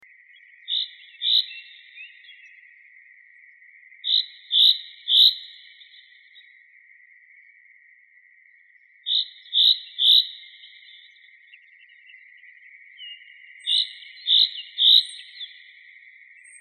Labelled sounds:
Common Chaffinch (Fringilla coelebs)
- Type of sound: call, song
- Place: Jeżyce, Poznań, Wielkopolskie Voivodeship, Poland
- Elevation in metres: 75
- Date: 2012-04-17